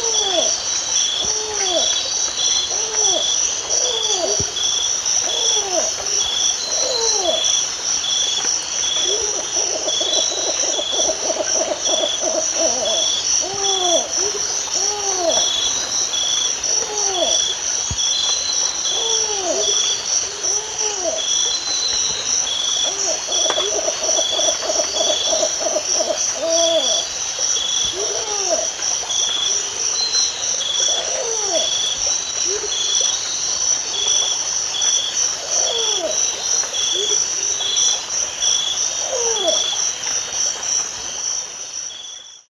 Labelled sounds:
Zigzag Heron (Zebrilus undulatus)